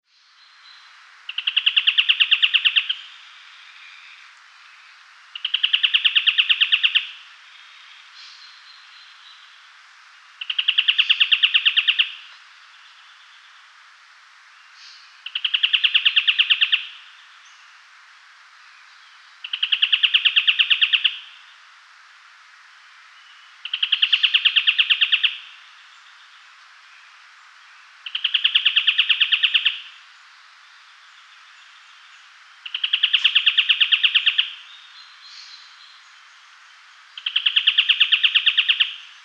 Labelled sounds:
Ochre-flanked Tapaculo (Eugralla paradoxa)
- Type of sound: song
- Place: Cerro Nielol, Temuco, IX Region, Chile
- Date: 2005-11-17